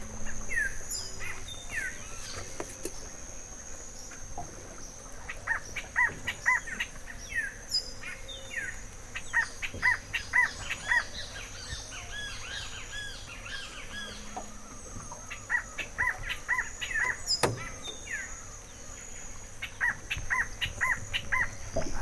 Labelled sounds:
Rio Branco Antbird (Cercomacra carbonaria)
- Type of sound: song
- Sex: male
- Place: Caracaraí, Caracaraí, Roraima, Brazil
- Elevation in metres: 40
- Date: 2015-07-16 07:30
- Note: on river Island in the Rio Branco